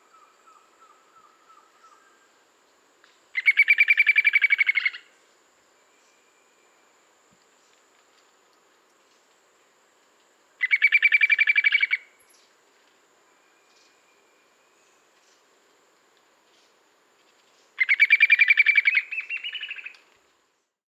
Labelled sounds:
Dusky Antbird (Cercomacroides tyrannina)
- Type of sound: song